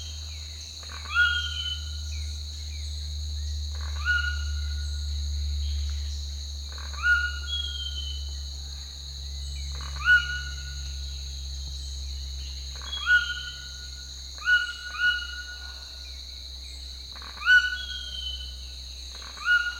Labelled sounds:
White-throated Toucan (Ramphastos tucanus)